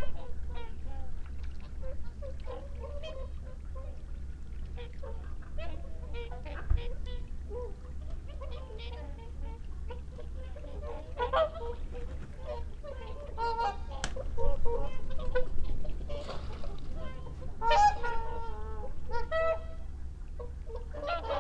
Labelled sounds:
Whooper Swan (Cygnus cygnus)